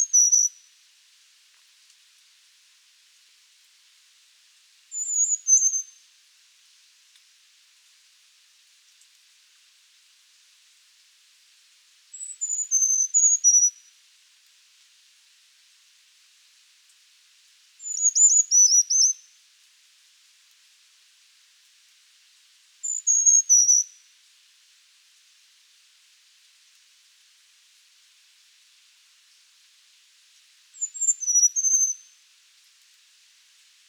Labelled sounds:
Small Niltava (Niltava macgrigoriae)
- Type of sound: song